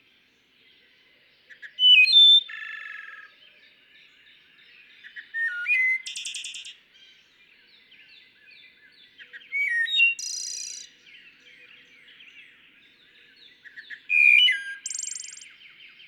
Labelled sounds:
Wood Thrush (Hylocichla mustelina)
- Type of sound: dawn song